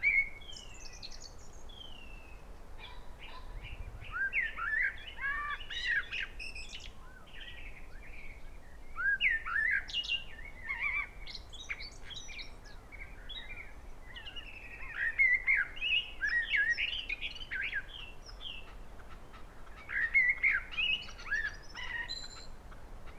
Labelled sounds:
Common Blackbird (Turdus merula)
- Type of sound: song